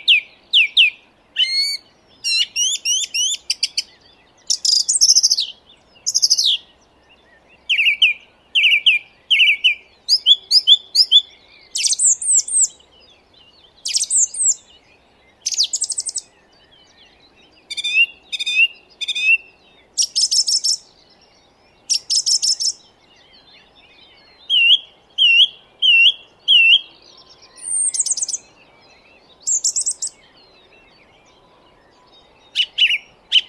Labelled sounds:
Song Thrush (Turdus philomelos)
- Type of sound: song